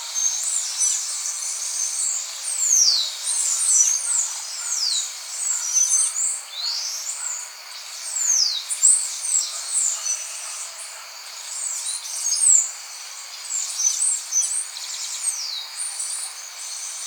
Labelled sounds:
Bananaquit (Coereba flaveola)
- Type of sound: song